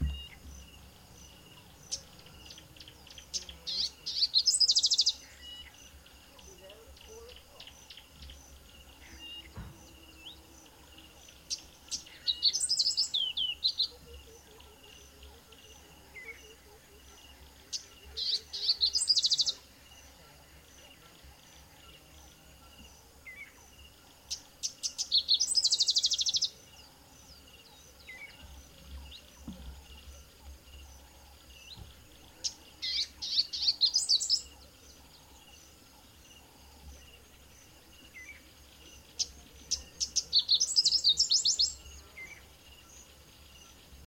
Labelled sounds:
White-bellied Sunbird (Cinnyris talatala)
- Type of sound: song
- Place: Kavango, Namibia
- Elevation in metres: 1000
- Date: 2015-01-01 19:30
- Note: Bird seen calling from a tree in the early evening in mid summer